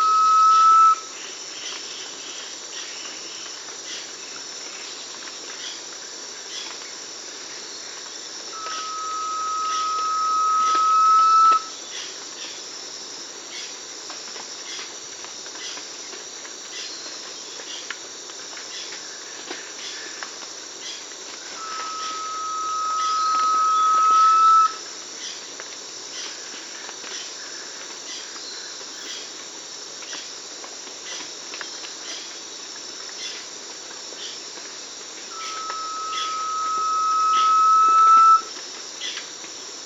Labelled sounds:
Black-crowned Pitta (Erythropitta ussheri)
- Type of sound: song